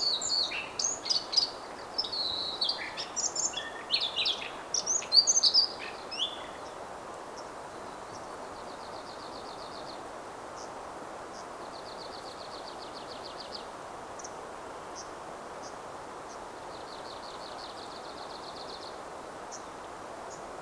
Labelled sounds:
Siberian Rubythroat (Calliope calliope)
- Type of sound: song